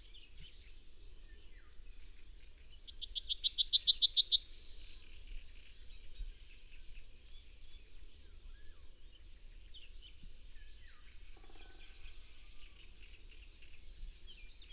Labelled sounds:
Yellowhammer (Emberiza citrinella)
- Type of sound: song